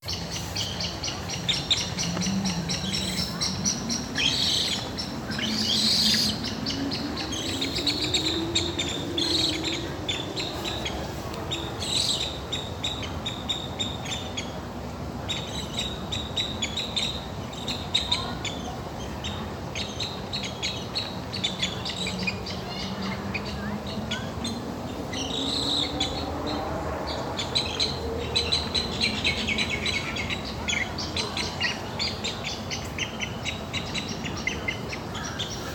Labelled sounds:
Australian White Ibis (Threskiornis molucca)
- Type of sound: begging call
- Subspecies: molucca
- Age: nestling
- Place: Royal Botanic Garden Sydney (near Sydney), Council of the City of Sydney, New South Wales, Australia
- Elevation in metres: 10
- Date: 2020-08-16 16:28
- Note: nestlings begging for food from parents